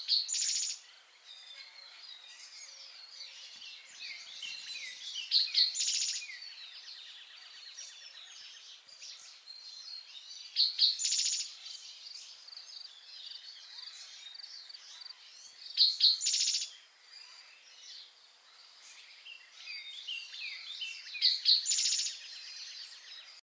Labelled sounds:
Spotted Towhee (Pipilo maculatus)
- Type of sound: song